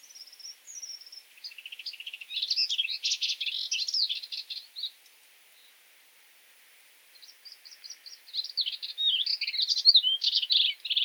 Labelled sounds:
Melodious Warbler (Hippolais polyglotta)
- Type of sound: song